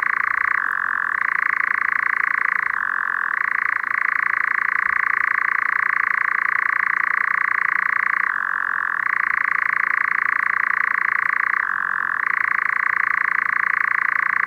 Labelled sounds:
European Nightjar (Caprimulgus europaeus)
- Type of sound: song